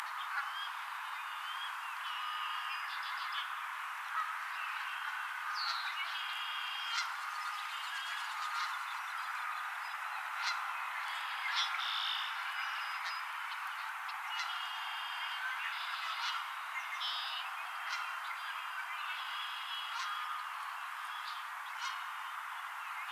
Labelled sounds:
Wood Duck (Aix sponsa)
- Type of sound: call
- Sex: female
- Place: Ernest Oros Nature Preserve, Avenel, New Jersey, United States
- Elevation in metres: 0
- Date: 2021-04-17 07:00
- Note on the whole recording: Freshwater Marsh